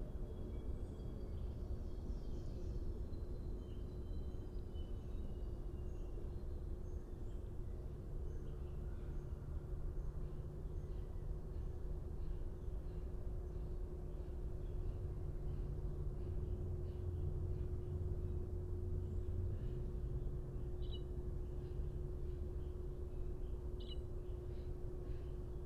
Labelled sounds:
Brown-backed Solitaire (Myadestes occidentalis)
- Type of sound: song